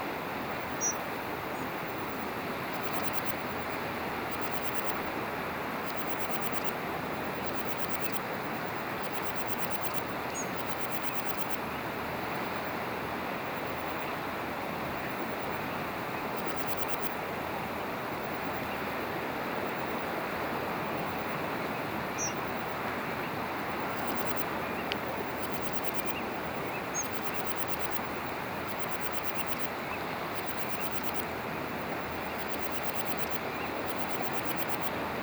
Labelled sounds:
Dunnock (Prunella modularis)
- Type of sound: flight call, nocturnal flight call
- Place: Ouessant, Finistère, Bretagne, France
- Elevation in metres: 30
- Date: 2020-08-17 01:00